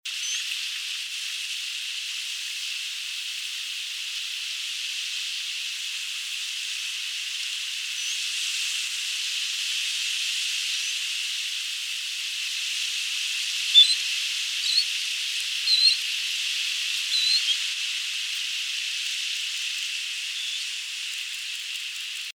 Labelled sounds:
Great Stone-curlew (Esacus recurvirostris)
- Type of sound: flight call
- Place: Modhva Beach, Gujarat, India
- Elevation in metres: 0
- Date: 2014-01-22 18:01
- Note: Bird on a sandy beach, taking flight and calling